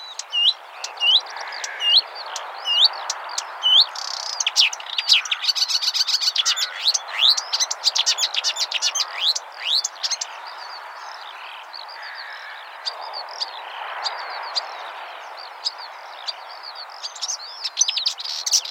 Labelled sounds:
Marsh Warbler (Acrocephalus palustris)
- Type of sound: song